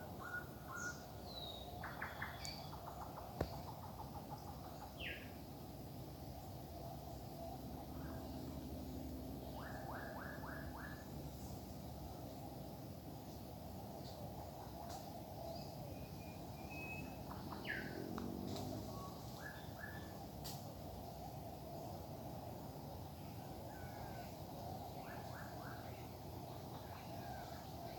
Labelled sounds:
Arafura Shrikethrush (Colluricincla megarhyncha)
- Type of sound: song